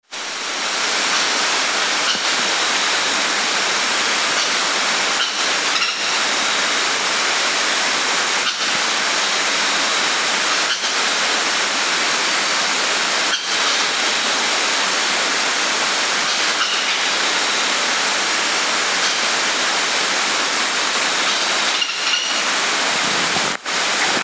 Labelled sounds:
Whitehead's Broadbill (Calyptomena whiteheadi)
- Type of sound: song
- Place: Mahua Waterfall, Tambunan, Sabah, Malaysia
- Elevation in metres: 1060
- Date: 2013-06-07 09:00
- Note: Calls rather different to others for this species here. Bird seen vocalising. At least 2 individuals present. Sound of running water in foreground reduces quality of recording